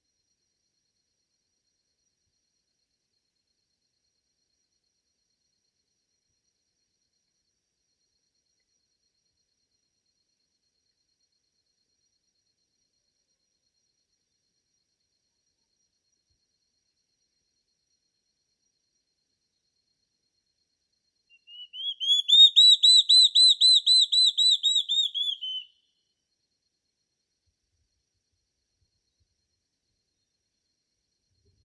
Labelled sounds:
Large-tailed Antshrike (Mackenziaena leachii)
- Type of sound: song